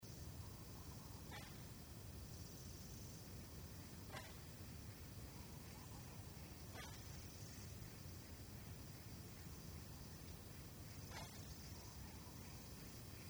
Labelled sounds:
Halmahera Paradise-crow (Lycocorax pyrrhopterus)
- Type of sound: call
- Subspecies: morotensis
- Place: Morotai, km6 ne of Sidowa, North Maluku, Indonesia
- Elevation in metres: 420
- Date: 2014-09-07 12:35